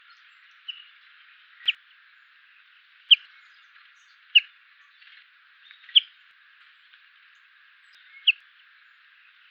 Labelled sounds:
Common Chaffinch (Fringilla coelebs)
- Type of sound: flight call
- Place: Magliano in Toscana, Provincia di Grosseto, Toscana, Italy
- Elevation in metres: 130
- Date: 2018-11-14 13:00